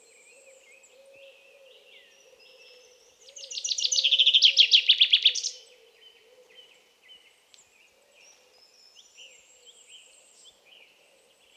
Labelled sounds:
Common Chaffinch (Fringilla coelebs)
- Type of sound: song